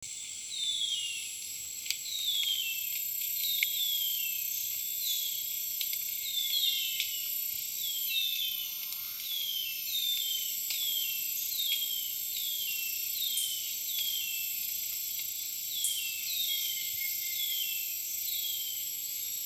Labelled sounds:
White-browed Hawk (Leucopternis kuhli)
- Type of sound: song
- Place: Paragominas, Paragominas, Pará, Brazil
- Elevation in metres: 80
- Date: 2019-01-28 06:00
- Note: FCF 2537